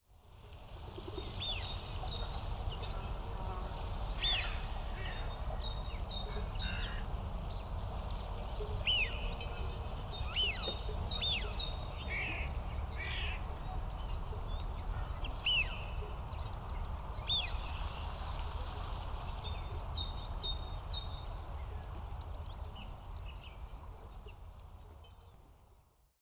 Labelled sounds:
Eurasian Wigeon (Mareca penelope)
- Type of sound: call
- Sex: male
- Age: adult
- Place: Tarsia, Province of Cosenza, Calabria, Italy
- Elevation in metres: 50
- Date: 2024-02-18 11:53